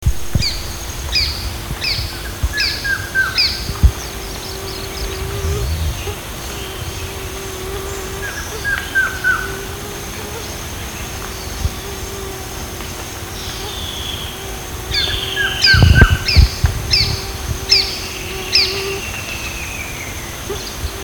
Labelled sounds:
Red-rumped Woodpecker (Veniliornis kirkii)
- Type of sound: song
- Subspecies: cecilii
- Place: La Perla, 2km S La Concordia, Pichincha, Ecuador
- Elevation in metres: 400
- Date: 2000-09-28 07:30